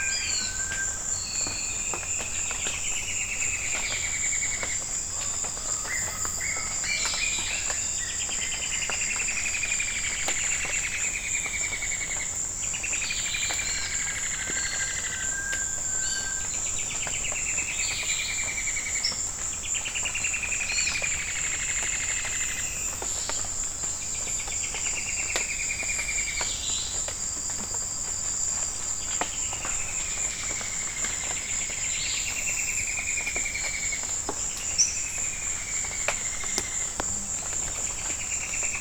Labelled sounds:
White-flanked Antwren (Myrmotherula axillaris)
- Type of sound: song